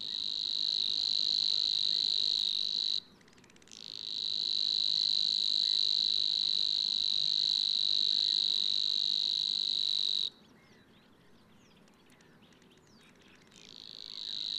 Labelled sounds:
Savi's Warbler (Locustella luscinioides)
- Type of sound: song